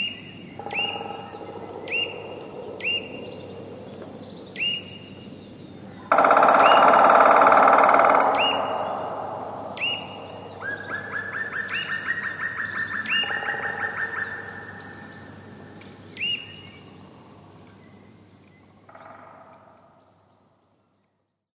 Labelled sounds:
Black Woodpecker (Dryocopus martius)
- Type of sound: drumming